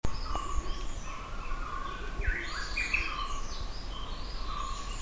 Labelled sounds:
Nilgiri Wood Pigeon (Columba elphinstonii)
- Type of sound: call
- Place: Navja, Koyna, Maharashtra, India
- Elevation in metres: 800
- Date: 2013-02-22 09:30
- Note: Habitat: Semi Evergreen forest. Frequency is low, maximum being ~300 Hz. a monkey like hooo then 3-4 quicker deep eerie who-who-who notes (Rasmussen and Anderton 2012)